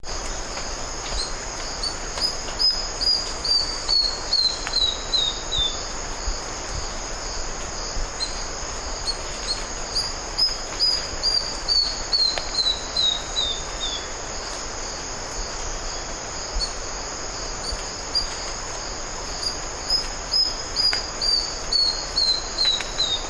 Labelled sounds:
Cinnamon Neopipo (Neopipo cinnamomea)
- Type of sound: song
- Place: Reserva Comunal Machiguenga, Cusco, Peru
- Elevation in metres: 700
- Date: 2010-01-14 8:30
- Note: Not known from Cusco, in the border of Ucayali and Junín